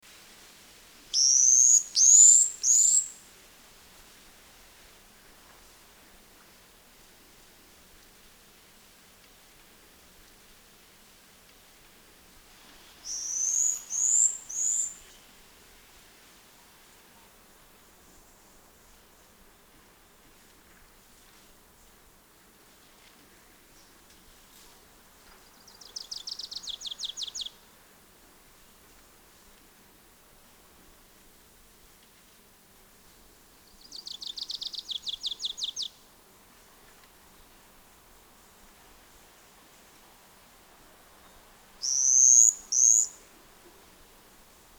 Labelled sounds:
Eye-ringed Flatbill (Rhynchocyclus brevirostris)
- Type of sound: song
- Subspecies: pallidus
- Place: Sierra Madre del Sur, Oaxaca, Mexico
- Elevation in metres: 2000
- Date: 2013-04-06 10:50
- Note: natural vocalization; song from a bird perched mid way up a tall pine in dense pine forest. Location is approximate, since I lost the GPS with the exact coordinates